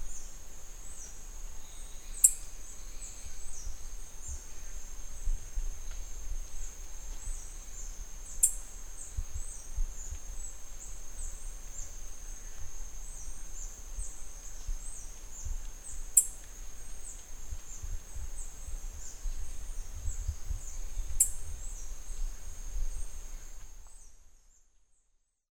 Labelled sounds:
Orange-billed Sparrow (Arremon aurantiirostris)